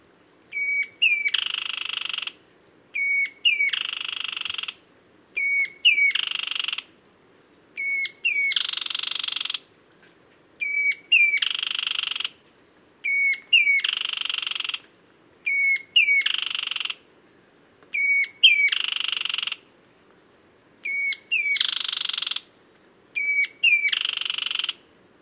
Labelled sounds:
Eastern Woodhaunter (Automolus subulatus)
- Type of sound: song
- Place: Nangaritza, Zamora-Chinchipe, Ecuador
- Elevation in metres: 1100
- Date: 2015-07-22 09:00